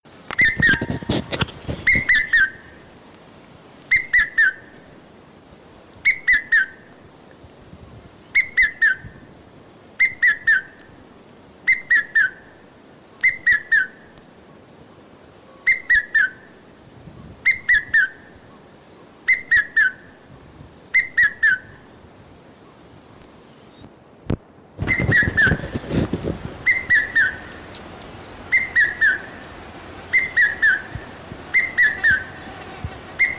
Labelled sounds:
Red-chested Cuckoo (Cuculus solitarius)
- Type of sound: call
- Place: Paardeplaats, Lydenburg, Mpumalanga, South Africa
- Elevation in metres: 1900
- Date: 1989-10-10 09:30